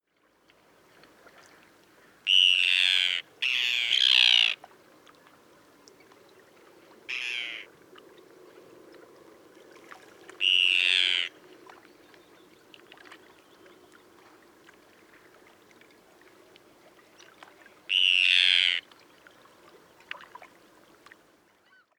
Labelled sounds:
Arctic Tern (Sterna paradisaea)
- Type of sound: alarm call, call, flight call
- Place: Holm, Øksnes, Nordland, Norway
- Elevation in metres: 0
- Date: 2021-06-12 16:20
- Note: Small breeding colony. Agressive behaviour towards Common gull